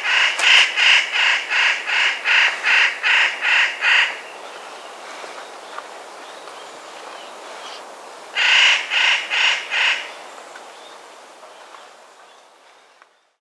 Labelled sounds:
Spotted Nutcracker (Nucifraga caryocatactes)
- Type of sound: call